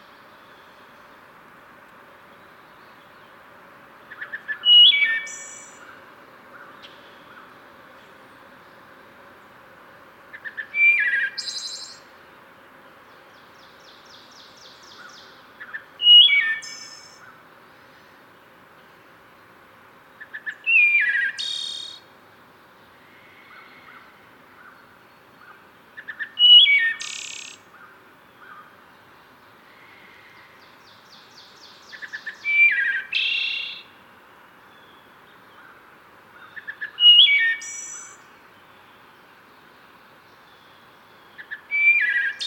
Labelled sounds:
Wood Thrush (Hylocichla mustelina)
- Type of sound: song